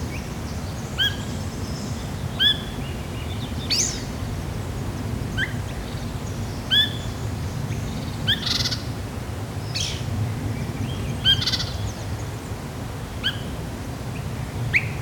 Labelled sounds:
Swainson's Thrush (Catharus ustulatus)